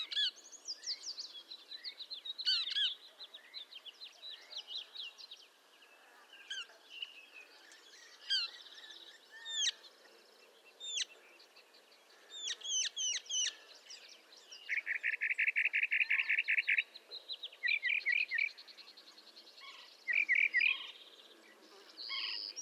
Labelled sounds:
Northern Mockingbird (Mimus polyglottos)
- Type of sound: song